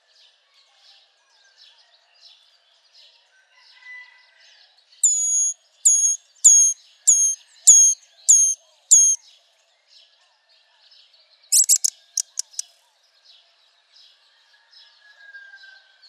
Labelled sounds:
Violet-crowned Hummingbird (Leucolia violiceps)